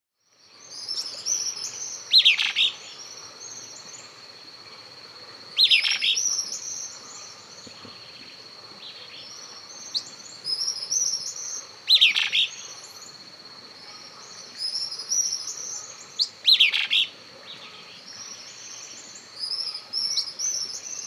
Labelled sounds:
Small-billed Elaenia (Elaenia parvirostris)
- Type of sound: song
- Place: Parque Natural Augusto Rushi, São José dos Campos, SP, Brazil
- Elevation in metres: 750
- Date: 2016-11-28 05:30